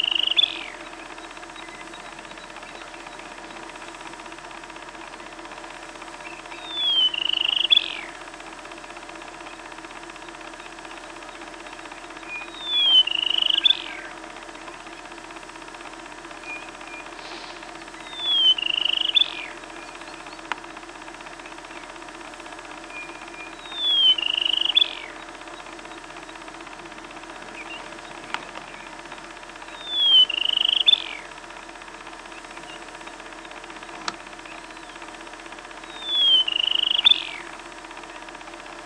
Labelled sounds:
African Rock Pipit (Anthus crenatus)